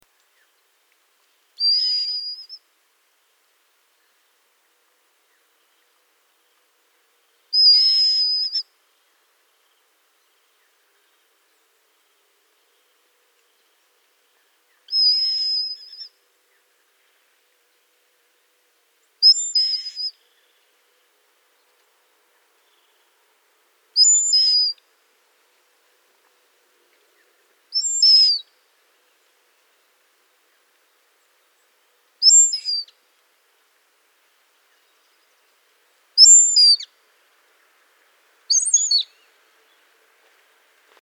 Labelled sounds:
White-rumped Hawk (Parabuteo leucorrhous)
- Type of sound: call
- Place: ACP Abra Patricia-Alto Nieva, San Martín, Peru
- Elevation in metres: 2230
- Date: 2010-01-04 11:16